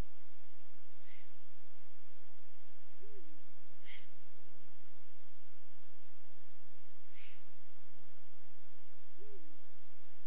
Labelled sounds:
Eurasian Eagle-Owl (Bubo bubo)